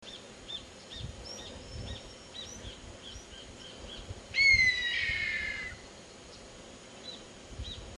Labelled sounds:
Savanna Hawk (Buteogallus meridionalis)
- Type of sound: call
- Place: Lascano, Rocha, Uruguay
- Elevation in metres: 00
- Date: 2007-01-21 14:15